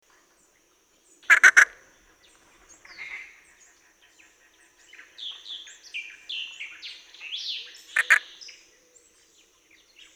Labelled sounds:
Great Lizard Cuckoo (Coccyzus merlini)
- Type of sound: call
- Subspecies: bahamensis
- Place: Maiden Hair Coppice, North Andros, Bahamas
- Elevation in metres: 20
- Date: 2016-05-22 07:20
- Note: calls from the same pair as in XC331781, in response to playback